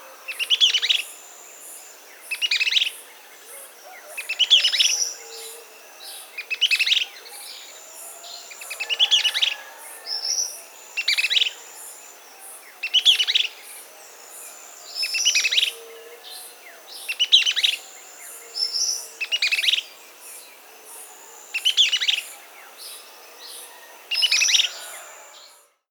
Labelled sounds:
Mouse-colored Tyrannulet (Phaeomyias murina)
- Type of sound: song